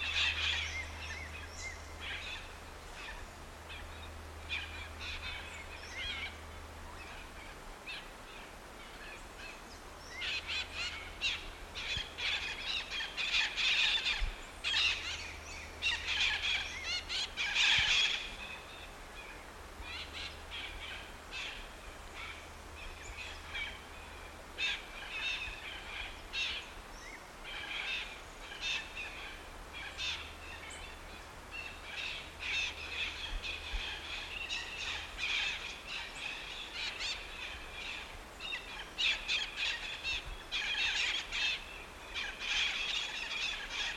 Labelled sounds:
Golden-plumed Parakeet (Leptosittaca branickii)
- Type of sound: call